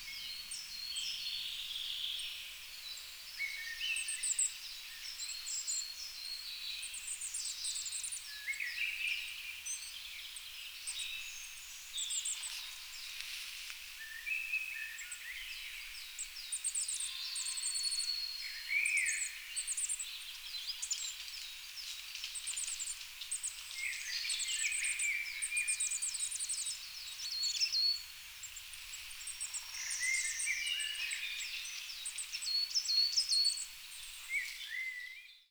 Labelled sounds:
Goldcrest (Regulus regulus)
- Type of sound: call